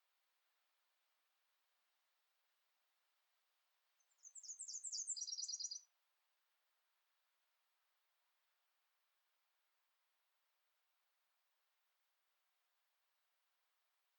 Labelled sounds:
Nashville Warbler (Leiothlypis ruficapilla)
- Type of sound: song